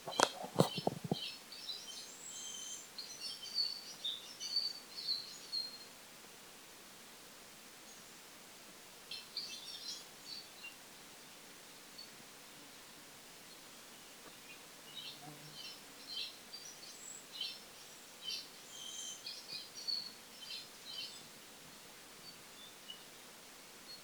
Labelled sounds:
Brown-backed Solitaire (Myadestes occidentalis)
- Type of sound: song
- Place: Cañón Cieneguilla, Alamos, Sonora, MX, Mexico
- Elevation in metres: 550
- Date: 2015-12-20 13:30
- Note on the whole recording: Noise reduction applied